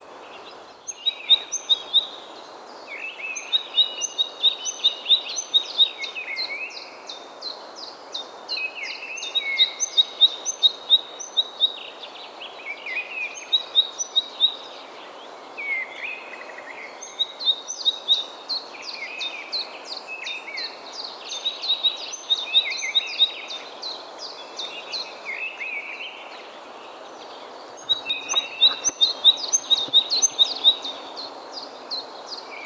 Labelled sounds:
Great Tit (Parus major)
- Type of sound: call
- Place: Siebentischwald, Augsburg, Bavarian Swabia, Bavaria, Germany
- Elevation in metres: 500
- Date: 2014-03-28 08:30